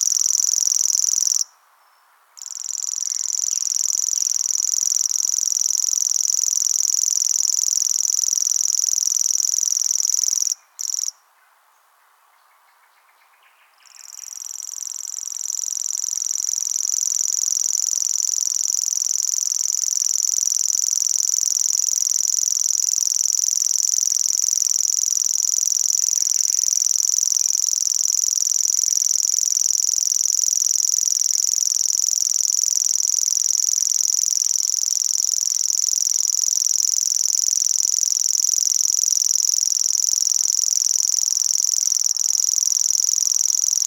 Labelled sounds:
Common Grasshopper Warbler (Locustella naevia)
- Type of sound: song